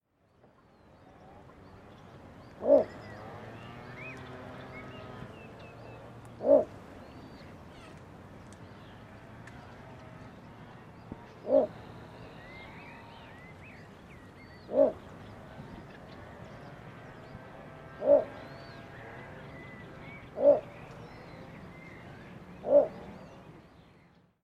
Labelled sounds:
Little Bittern (Ixobrychus minutus)
- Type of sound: song
- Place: Rotterdam, Rotterdam, Zuid-Holland, Netherlands
- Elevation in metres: 0
- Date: 2017-05-29 20:19